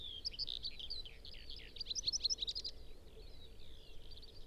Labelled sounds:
Eurasian Skylark (Alauda arvensis)
- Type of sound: song
- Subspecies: arvensis
- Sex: male
- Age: adult
- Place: Ryedale District (near West Lutton), North Yorkshire, England, United Kingdom
- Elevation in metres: 120
- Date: 2023-06-28 08:07